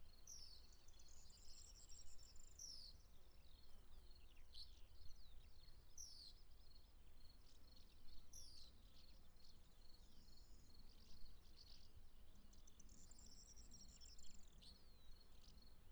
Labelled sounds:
Corn Bunting (Emberiza calandra)
- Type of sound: song
- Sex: male
- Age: adult
- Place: Arrondissement de Die (near Gigors-et-Lozeron), Drôme, Auvergne-Rhône-Alpes, France
- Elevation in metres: 440
- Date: 2023-06-08 11:00